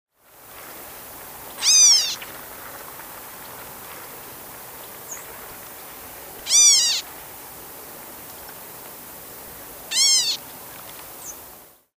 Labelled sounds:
California Gnatcatcher (Polioptila californica)
- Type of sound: call
- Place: Steele Canyon Bridge trail, San Diego County, California, United States
- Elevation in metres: 100
- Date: 2018-11-15 07:27